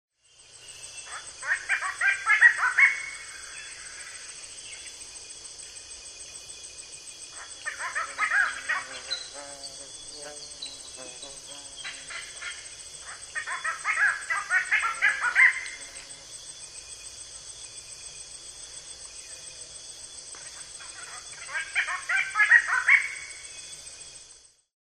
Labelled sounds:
Swamp Palm Bulbul (Thescelocichla leucopleura)